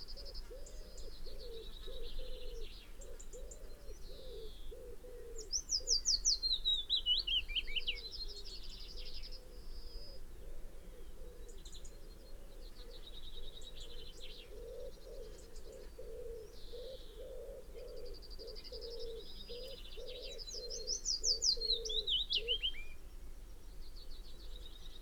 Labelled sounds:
Willow Warbler (Phylloscopus trochilus)
- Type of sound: song